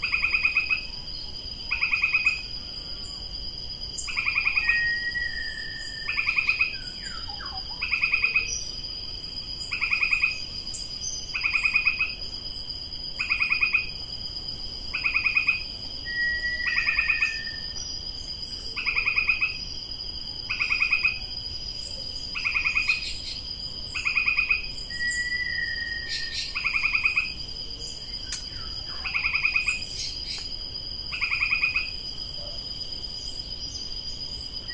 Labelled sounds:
White-crowned Tapaculo (Scytalopus atratus)
- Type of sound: song